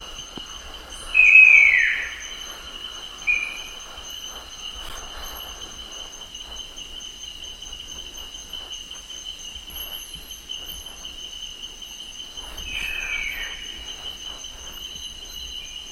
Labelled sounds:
Great Eared Nightjar (Lyncornis macrotis)
- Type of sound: song
- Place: Gunung Ambang, Sulawesi, Indonesia
- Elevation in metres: 1300
- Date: 2014-09-11 20:00